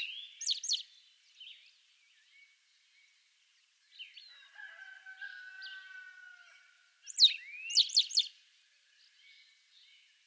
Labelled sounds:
Rusty Sparrow (Aimophila rufescens)
- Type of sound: song